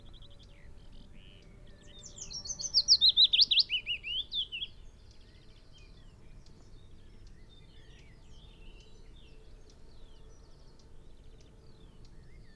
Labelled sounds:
Willow Warbler (Phylloscopus trochilus)
- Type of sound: song
- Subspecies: trochilus
- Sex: male
- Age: adult
- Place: Ryedale District (near West Lutton), North Yorkshire, England, United Kingdom
- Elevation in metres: 100
- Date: 2022-05-17 07:42